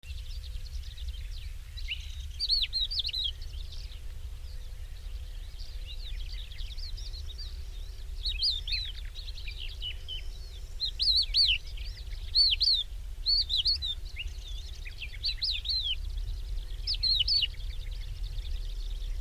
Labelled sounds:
Crested Lark (Galerida cristata)
- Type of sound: call, flight call
- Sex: female, male
- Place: el planerón, belchite, zaragoza, aragón, Spain
- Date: 2017-04-25